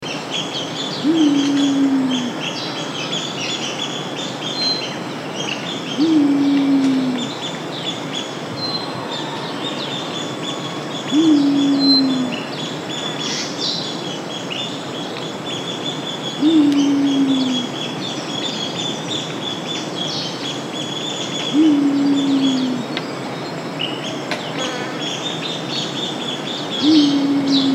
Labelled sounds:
Pink-headed Imperial Pigeon (Ducula rosacea)
- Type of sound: call
- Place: Wetar, near Naumatong Village, Maluku, Indonesia
- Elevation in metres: 15
- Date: 2013-10-21 17:07
- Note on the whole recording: Pink-headed Imperial Pigeon was abundant on Wetar